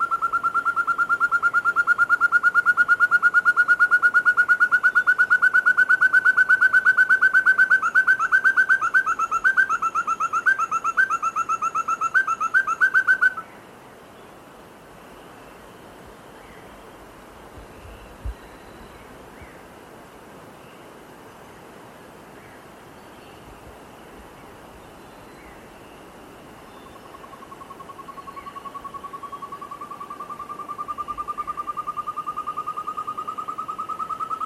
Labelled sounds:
Barred Antthrush (Chamaeza mollissima)
- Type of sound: song